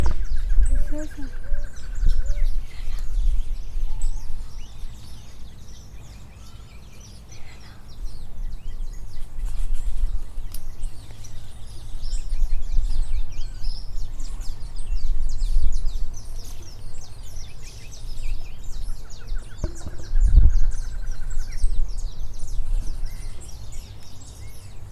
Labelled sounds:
Barred Antshrike (Thamnophilus doliatus)
- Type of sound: song
- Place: Ricaurte, Ricaurte, Cundinamarca, Colombia
- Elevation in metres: 280
- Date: 2016-11-23 07:30
- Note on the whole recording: One individual was seen and heard at edge of a small dry forest and bushes. Recording distance was aprox 10 meters